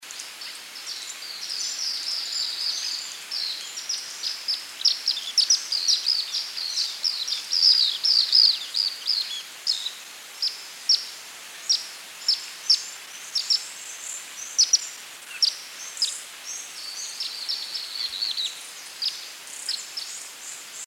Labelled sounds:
Grey-rumped Swift (Chaetura cinereiventris)
- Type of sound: flight call
- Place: Reserva Natural da Vale do Rio Doce, ES, Brazil
- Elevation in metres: 40
- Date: 2001-01-15 17:45
- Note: over humid lowland forest